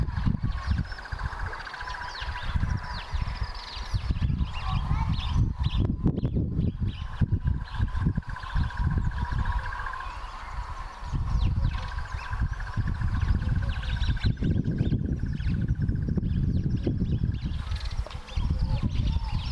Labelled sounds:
Crested Barbet (Trachyphonus vaillantii)
- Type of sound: call
- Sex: male
- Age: adult
- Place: Fleurdal, Bloemfontein, Free State, South Africa
- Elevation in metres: 1400
- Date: 2020-04-21 09:30